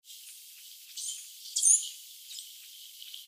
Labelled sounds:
Swallow Tanager (Tersina viridis)
- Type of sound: flight call
- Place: Mindo, Pichincha, Ecuador
- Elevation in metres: 1200
- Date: 2013-12-05 09:12
- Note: Habitat: fields, secondary growth